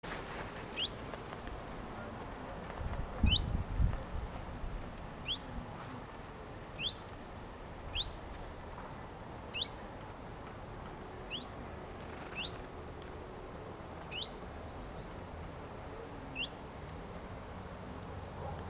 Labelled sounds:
Common Chiffchaff (Phylloscopus collybita)
- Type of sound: call, autumn migartion call
- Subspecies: abietinus
- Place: Viktoriya, gorod Cheboksary, Chuvashia, Russian Federation
- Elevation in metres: 120
- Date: 2018-10-13 09:00